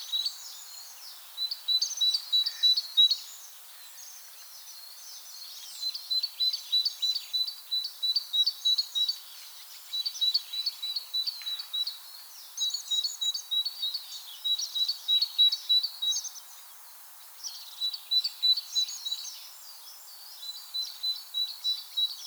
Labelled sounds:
Great Tit (Parus major)